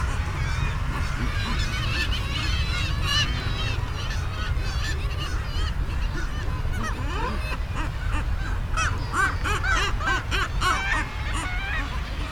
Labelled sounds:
Common Murre (Uria aalge)
- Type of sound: call
- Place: Scarborough District (near Bempton), East Riding of Yorkshire, England, United Kingdom
- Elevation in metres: 60
- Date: 2017-05-24 05:40